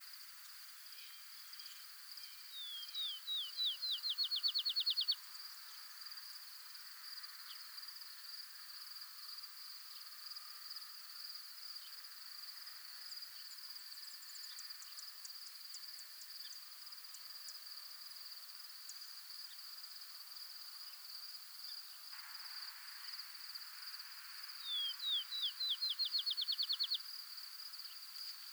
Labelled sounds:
Field Sparrow (Spizella pusilla)
- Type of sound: song
- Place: Norfolk (near Walsingham), Norfolk County, Ontario, Canada
- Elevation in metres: 200
- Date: 2023-05-22 17:00